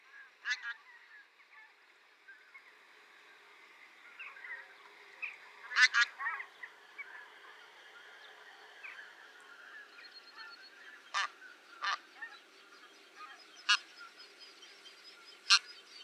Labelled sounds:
Tundra Bean Goose (Anser serrirostris)
- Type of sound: flight call
- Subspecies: rossicus
- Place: Gmina Hańsk (near Wojciechów), włodawski, lubelskie, Poland
- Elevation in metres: 160
- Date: 2019-03-20 09:00
- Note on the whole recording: There might be some other Geese in the flock